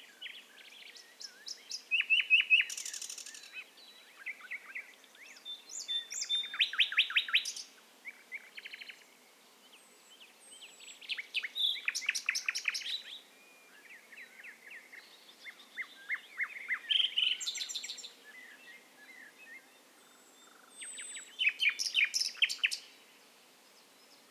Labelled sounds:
Common Nightingale (Luscinia megarhynchos)
- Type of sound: song